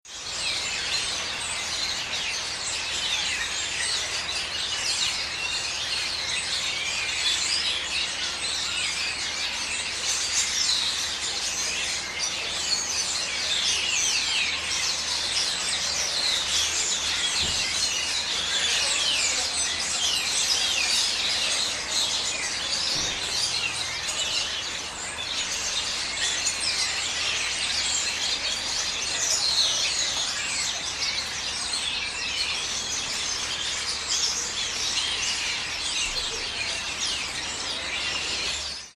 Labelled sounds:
Spotless Starling (Sturnus unicolor)
- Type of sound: call, song, type
- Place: Rio Este (Santa Tecla), Braga, Portugal
- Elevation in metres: 170
- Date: 2019-10-10 19:13